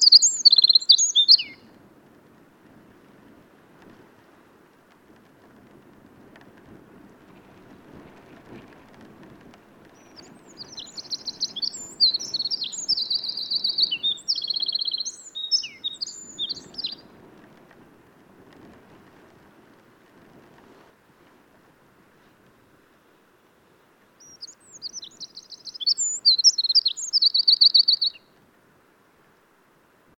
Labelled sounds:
Eurasian Wren (Troglodytes troglodytes)
- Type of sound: song